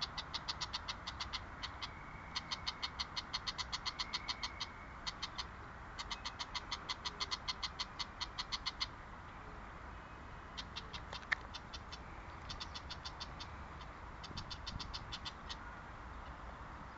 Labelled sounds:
Red-backed Shrike (Lanius collurio)
- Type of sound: alarm call